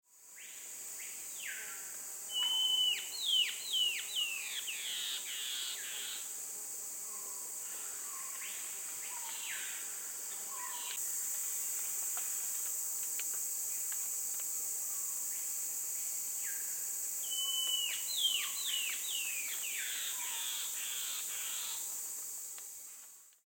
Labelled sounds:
White-breasted Antbird (Rhegmatorhina hoffmannsi)
- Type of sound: song
- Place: Borba, Amazonas, Brazil
- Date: 2009-07-16